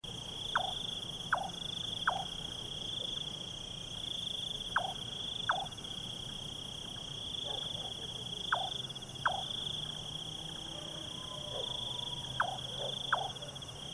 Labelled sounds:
Large-tailed Nightjar (Caprimulgus macrurus)
- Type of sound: call
- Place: ตำบล บางม่วง, อำเภอ ตะกั่วป่า, พังงา, Thailand
- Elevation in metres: 10
- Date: 2019-02-21 19:22